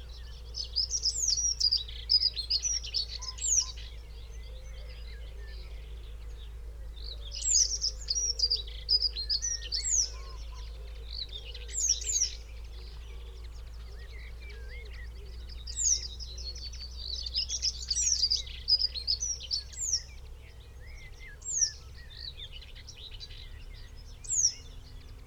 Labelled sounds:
Western Yellow Wagtail (Motacilla flava)